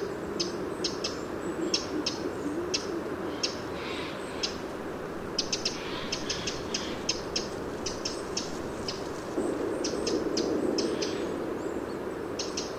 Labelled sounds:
Eurasian Wren (Troglodytes troglodytes)
- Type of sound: alarm call